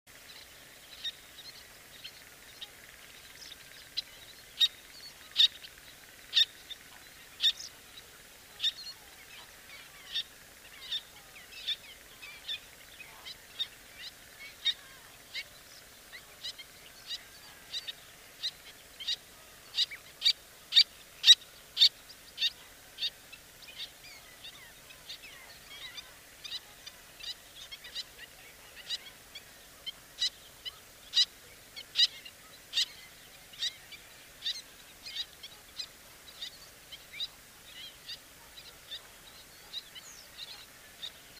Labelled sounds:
Little Tern (Sternula albifrons)
- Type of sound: flight call
- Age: juvenile
- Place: salinas de bonanza, sanlúcar de barrameda, cádiz, andalucía, Spain
- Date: 2016-08-07